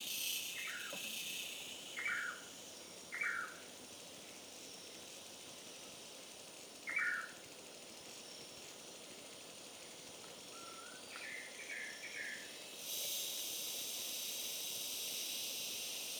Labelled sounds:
Blue-backed Manakin (Chiroxiphia pareola)
- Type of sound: call, song
- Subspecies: regina
- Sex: male
- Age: adult
- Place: Manacapuru, Amazonas, Brazil
- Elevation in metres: 40
- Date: 2019-08-13 10:00